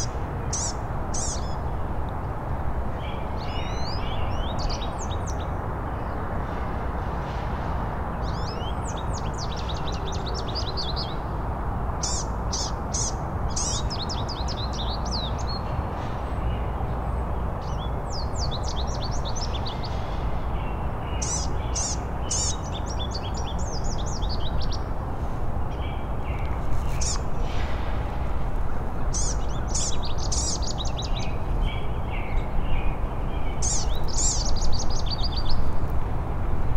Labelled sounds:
Blue-grey Gnatcatcher (Polioptila caerulea)
- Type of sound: call